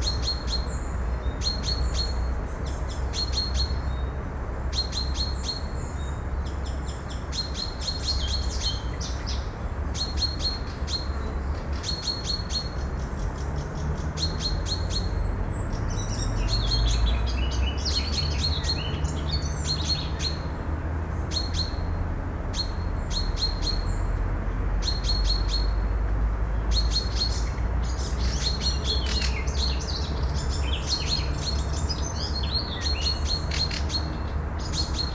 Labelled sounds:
Common Chaffinch (Fringilla coelebs)
- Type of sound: alarm call